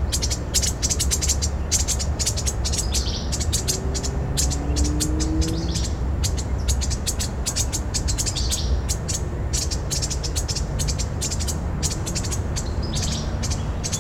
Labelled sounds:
Cabanis's Wren (Cantorchilus modestus)
- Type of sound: call